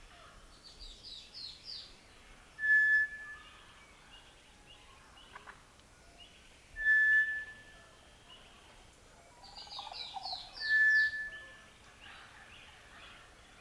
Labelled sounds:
Cinereous Tinamou (Crypturellus cinereus)
- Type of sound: song